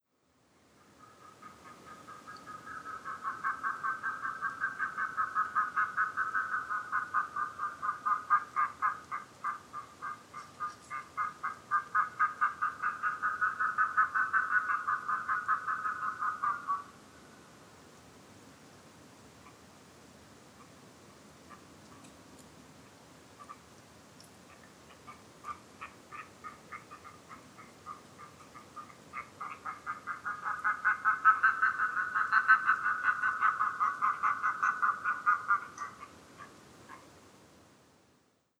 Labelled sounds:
Red-throated Loon (Gavia stellata)
- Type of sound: flight call
- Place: Sönnerstgrundet, Umeå, Västerbottens län, Sweden
- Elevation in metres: 0
- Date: 2022-08-19 05:00